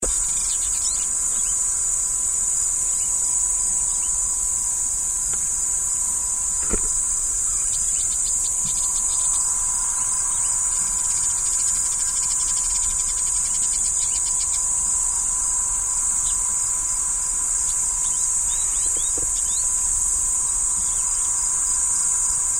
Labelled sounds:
Village Indigobird (Vidua chalybeata)
- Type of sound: song
- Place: Graaff-Reinet (near Adendorp), Western District, Eastern Cape, South Africa
- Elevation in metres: 700
- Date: 2017-01-09 08:00